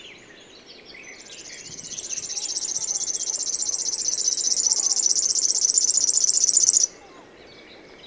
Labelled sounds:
River Warbler (Locustella fluviatilis)
- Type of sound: song
- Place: Grenå, Norddjurs Municipality, Central Denmark Region, Denmark
- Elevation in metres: 0
- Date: 2016-05-22 05:00